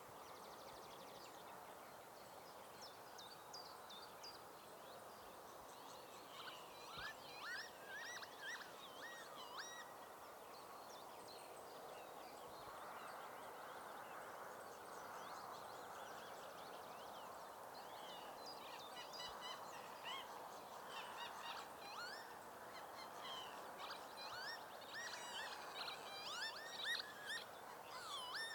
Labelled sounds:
Northern Lapwing (Vanellus vanellus)